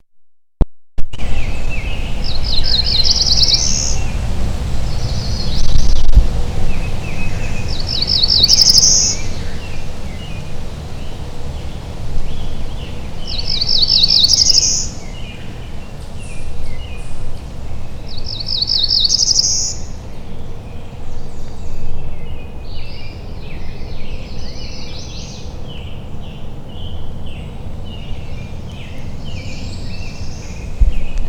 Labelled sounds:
Cerulean Warbler (Setophaga cerulea)
- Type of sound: Song
- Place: Glenn Rd., United States
- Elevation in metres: 309
- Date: 2011-06-23 08:56